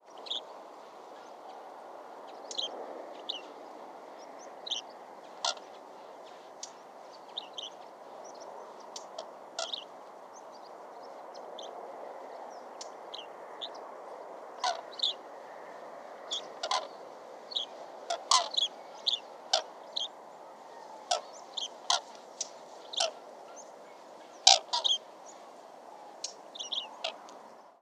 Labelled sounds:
Common Crane (Grus grus)
- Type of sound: flight call
- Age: juvenile
- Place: Degernäs, Umeå, Västerbottens län, Sweden
- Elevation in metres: 10
- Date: 2019-09-09 09:00
- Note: Flight call from juveniles (2) in family group